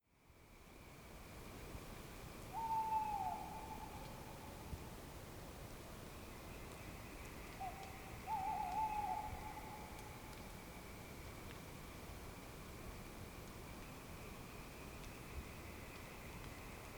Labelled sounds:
Tawny Owl (Strix aluco)
- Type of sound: song
- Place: Gmina Wyry (near Wyry), Powiat mikołowski, Śląskie, Poland
- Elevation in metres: 260
- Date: 2020-05-28 00:05